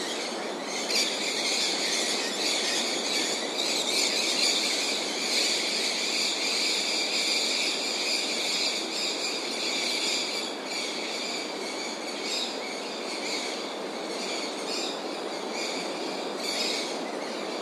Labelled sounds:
Maroon-tailed Parakeet (Pyrrhura melanura)
- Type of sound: flight call
- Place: Un Poco del Choco, Pichincha, Ecuador
- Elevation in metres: 1700
- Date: 2015-02-13 10:00